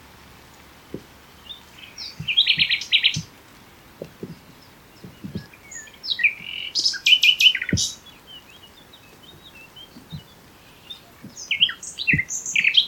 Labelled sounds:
Common Nightingale (Luscinia megarhynchos)
- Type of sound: song
- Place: Communauté de communes de Sélestat (near Sélestat), Bas-Rhin, Grand Est, France
- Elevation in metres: 170
- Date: 2017-05-01 10:45
- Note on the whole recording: Raindrops on the microphone are a pity